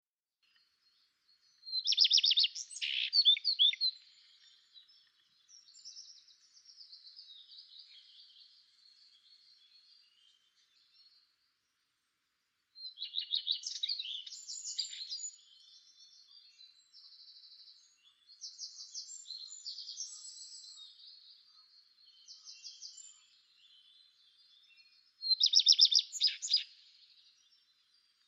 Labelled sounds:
Common Redstart (Phoenicurus phoenicurus)
- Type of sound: song
- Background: Winterkoning)
- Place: De Biesbosch, Noord-Brabant, Netherlands
- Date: 2007-04-15 11:30
- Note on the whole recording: Singing male, also calls at end